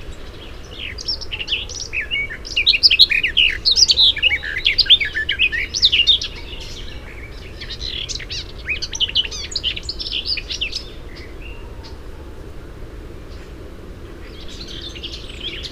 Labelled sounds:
Garden Warbler (Sylvia borin)
- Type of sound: subsong